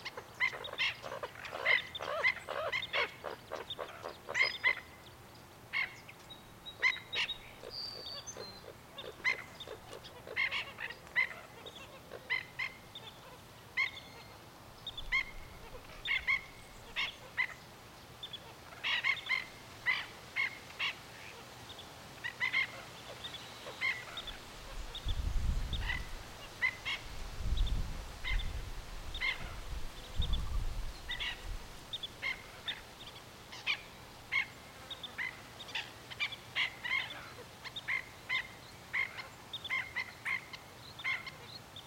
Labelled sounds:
Black-necked Stilt (Himantopus mexicanus)
- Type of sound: call